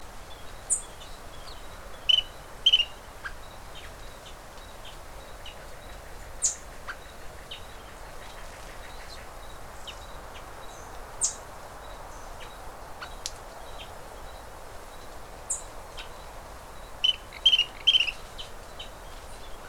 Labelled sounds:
Hangnest Tody-Tyrant (Hemitriccus nidipendulus)
- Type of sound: song
- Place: Arraial do Cabo, Rio de Janeiro 0 -, Brazil
- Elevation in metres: 100
- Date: 2004-07-27 11:15